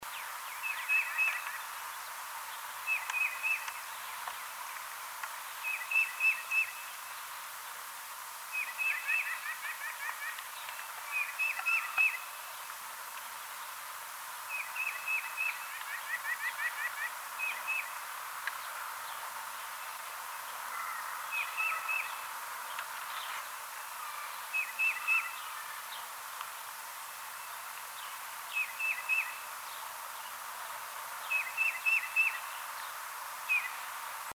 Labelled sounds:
Tufted Titmouse (Baeolophus bicolor)
- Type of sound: song
- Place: Glenridge Parkway, Montclair, Essex County, NJ, United States
- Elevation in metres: 50
- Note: Natural song from one bird in suburban neighborhood